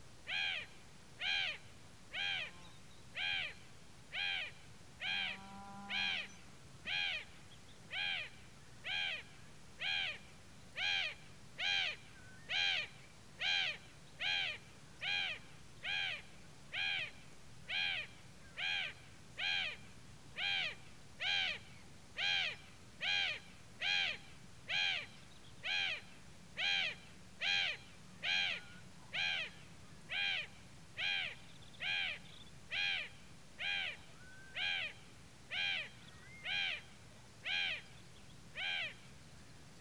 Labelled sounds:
Northern Raven (Corvus corax)
- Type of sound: call